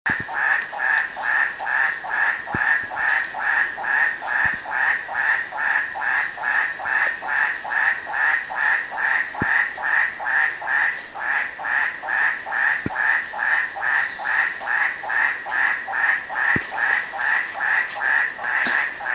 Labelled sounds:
Forbes's Forest Rail (Rallicula forbesi)
- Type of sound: song
- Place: Baily bridge, below Tari Gap, Southern Highlands, Papua New Guinea
- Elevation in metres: 2300
- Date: 2008-08-29 10:45